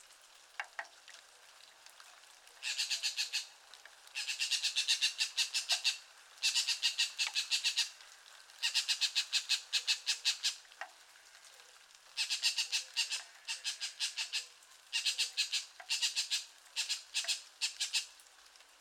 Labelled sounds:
Green Jay (Cyanocorax luxuosus)
- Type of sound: song